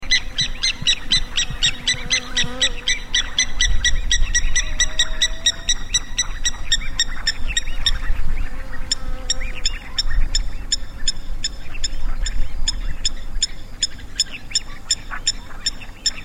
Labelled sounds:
Blacksmith Lapwing (Vanellus armatus)
- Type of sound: song
- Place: Okaukuejo, Namibia
- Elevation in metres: 1100
- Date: 2009-11-16 5:45